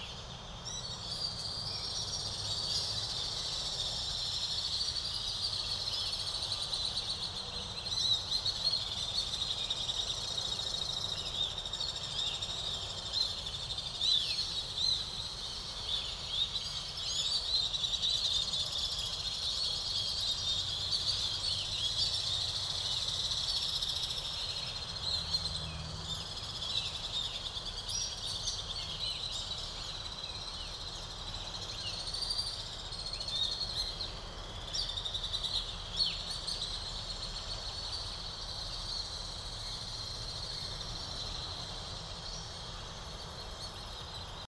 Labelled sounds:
Alpine Swift (Tachymarptis melba)